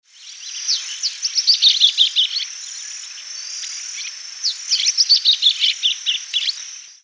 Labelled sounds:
Southern Yellowthroat (Geothlypis velata)
- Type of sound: song
- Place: PN Iguazu, Misiones, Argentina
- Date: 1993-10-04